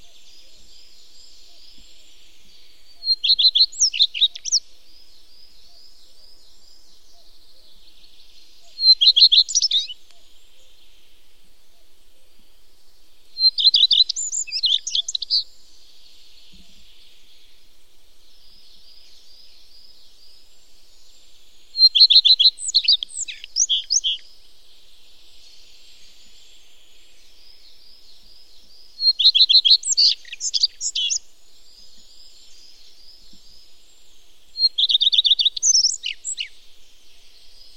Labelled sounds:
Common Redstart (Phoenicurus phoenicurus)
- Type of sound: song